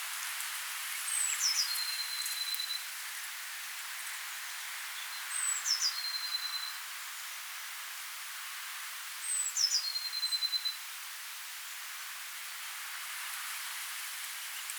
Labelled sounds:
Eurasian Blue Tit (Cyanistes caeruleus)
- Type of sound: song